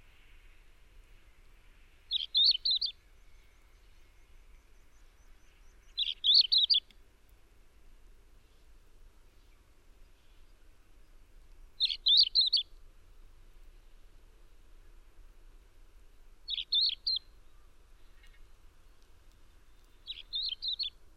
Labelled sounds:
Crested Lark (Galerida cristata)
- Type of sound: song